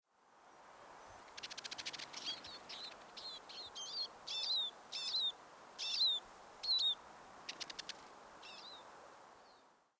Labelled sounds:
Eurasian Siskin (Spinus spinus)
- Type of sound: call, song
- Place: Zwierzyniecki Forest Nature Reserve, Białystok, Podlaskie Voivodeship, Poland
- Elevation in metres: 160
- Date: 2017-02-18 12:30
- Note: habitat: urban area behaviour: birds calling from top of a tree